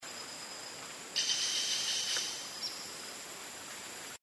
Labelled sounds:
Squirrel Cuckoo (Piaya cayana)
- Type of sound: flight call
- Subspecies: mesura
- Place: Bosque Protector Colonso, Tena, Napo, Ecuador
- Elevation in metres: 1300
- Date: 2011-12-11 17:00